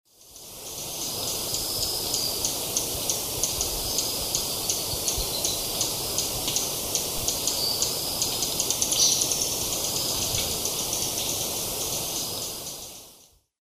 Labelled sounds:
Black-throated Brilliant (Heliodoxa schreibersii)
- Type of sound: alarm call
- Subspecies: schreibersii
- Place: Morona-Santiago: w-slope Cord. de Cutucú, Ecuador
- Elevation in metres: 1250
- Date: 2002-08-23 16:50